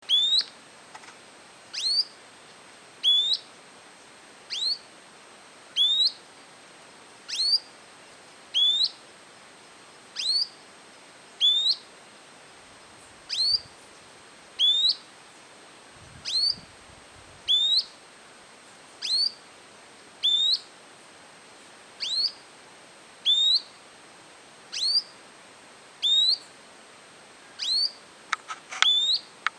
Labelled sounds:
Ochre-cheeked Spinetail (Synallaxis scutata)
- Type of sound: song
- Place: Araçuaí, Minas Gerais, Brazil
- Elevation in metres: 340
- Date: 2011-08-26 07:00